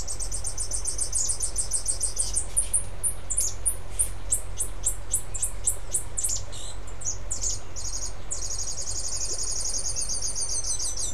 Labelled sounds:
Grassland Yellow Finch (Sicalis luteola)